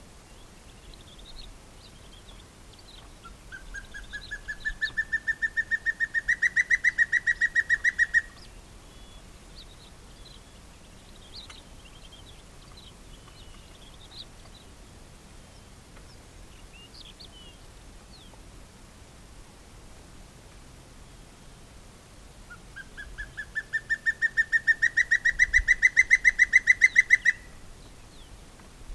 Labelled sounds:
Pale Chanting Goshawk (Melierax canorus)
- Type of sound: call
- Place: Camdeboo Local Municipality, Western District, Eastern Cape, South Africa
- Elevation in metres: 650
- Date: 2020-01-16 08:30